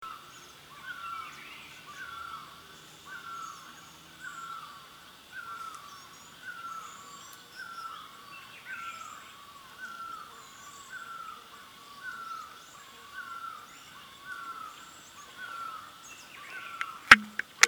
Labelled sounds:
Great Barbet (Psilopogon virens)
- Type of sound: call, song
- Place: Doi Inthanon National Park, Thailand
- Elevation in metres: 1700
- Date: 2016-04-02 10:00
- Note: great barbet no further info